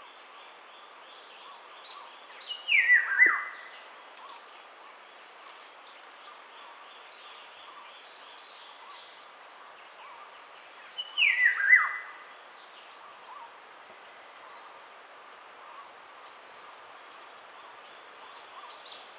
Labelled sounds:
Maroon Oriole (Oriolus traillii)
- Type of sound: song